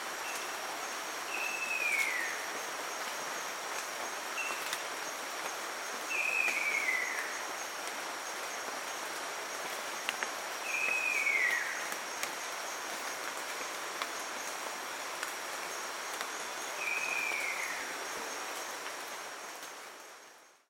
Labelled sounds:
Great Eared Nightjar (Lyncornis macrotis)
- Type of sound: call, flight call, song
- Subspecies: macropterus
- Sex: male
- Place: Taluditi, Pohuwato, Gorontalo, Indonesia
- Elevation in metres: 80
- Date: 2014-08-15 05:00